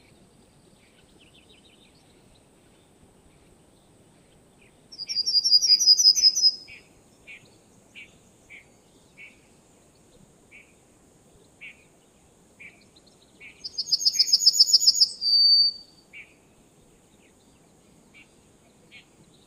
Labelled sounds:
Yellowhammer (Emberiza citrinella)
- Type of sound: song